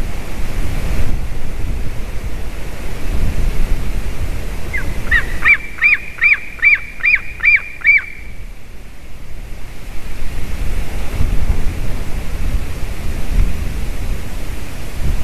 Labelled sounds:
White-tailed Eagle (Haliaeetus albicilla)